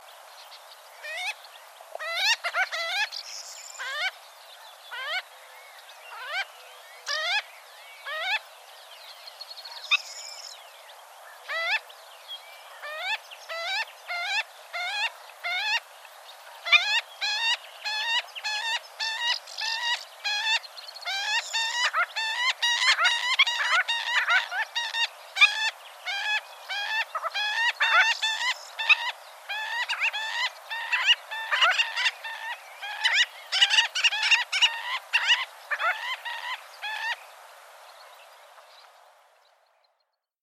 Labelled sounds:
Gull-billed Tern (Gelochelidon nilotica)
- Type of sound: call
- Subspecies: nilotica
- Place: Little lake near Fuente de Piedra, Málaga, Andalucía, Spain
- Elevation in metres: 420
- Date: 2017-04-14 10:30